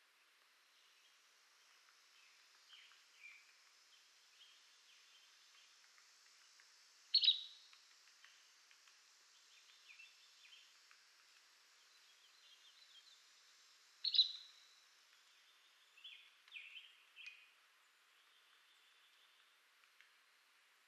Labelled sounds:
Buff-breasted Flycatcher (Empidonax fulvifrons)
- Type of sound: song phrases